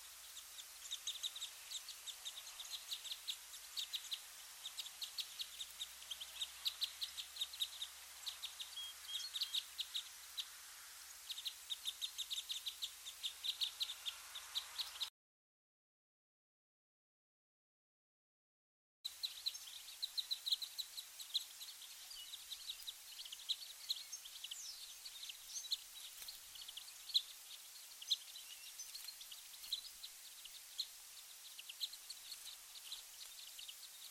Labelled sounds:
Red Crossbill (Loxia curvirostra)